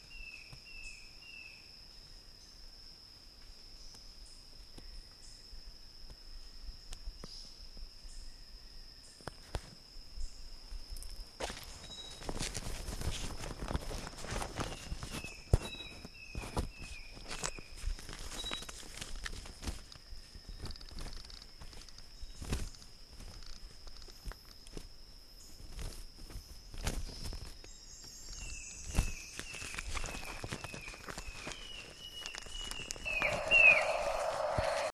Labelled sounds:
Immaculate Antbird (Myrmeciza immaculata)